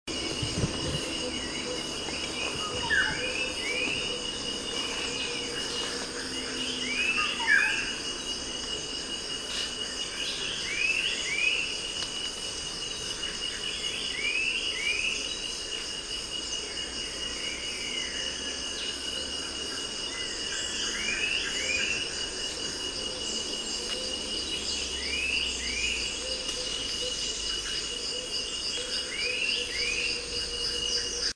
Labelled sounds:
Honeyguide Greenbul (Baeopogon indicator)
- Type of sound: call
- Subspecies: leucurus
- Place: Kakum NP, Ghana
- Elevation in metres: 210
- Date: 2016-01-14 06:41